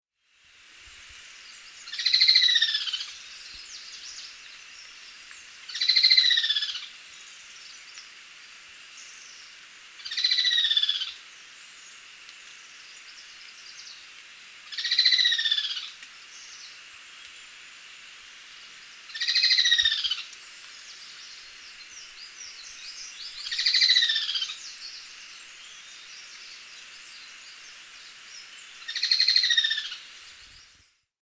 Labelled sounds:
Striped Treehunter (Thripadectes holostictus)
- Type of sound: song
- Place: Jardin, Antioquia, Colombia
- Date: 2011-02-06 07:30